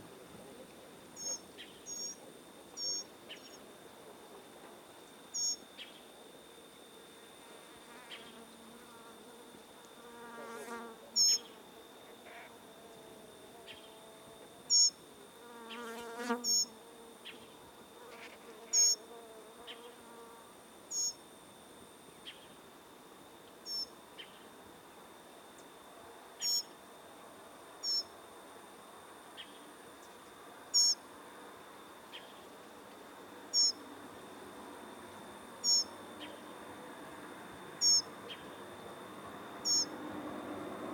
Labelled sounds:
Tropical Mockingbird (Mimus gilvus)
- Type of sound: call
- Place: La Escalera, Sierra de Lema, Bolívar, Venezuela
- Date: 2006-12-31 15:00
- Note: Two call types; the high-pitched monotone is probably a begging call